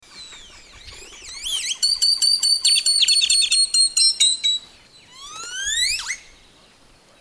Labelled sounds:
Great-tailed Grackle (Quiscalus mexicanus)
- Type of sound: call, song
- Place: Three Rivers, Live Oak County, Texas, United States
- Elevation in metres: 60
- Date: 2014-04-25 11:44
- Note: Male "singing" in a tree at an oblique angle to the recorder. (I was trying to record something else...)